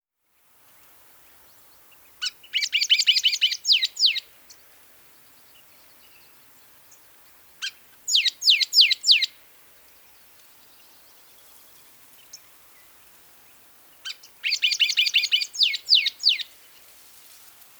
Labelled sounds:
Canyon Towhee (Melozone fusca)
- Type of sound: song
- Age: adult
- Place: Madera Canyon area, AZ, United States
- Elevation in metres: 1500
- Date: 2022-05-04 05:07